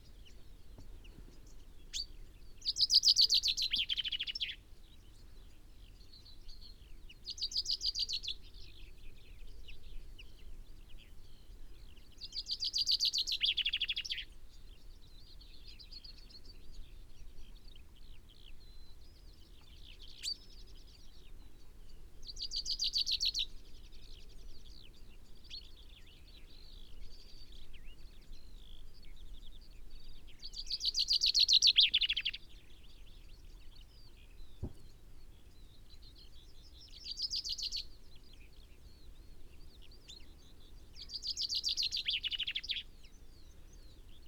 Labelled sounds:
Common Chaffinch (Fringilla coelebs)
- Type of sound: song
- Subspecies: coelebs
- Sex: male
- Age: adult
- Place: Ryedale District (near West Lutton), North Yorkshire, England, United Kingdom
- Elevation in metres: 90
- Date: 2021-02-21 08:04